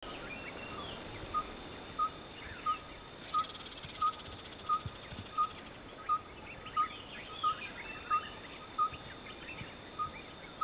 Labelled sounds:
Yellow-fronted Tinkerbird (Pogoniulus chrysoconus)
- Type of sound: song
- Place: Samia Hills south, Busia County, Kenya
- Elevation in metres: 1300
- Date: 2020-03-03 08:30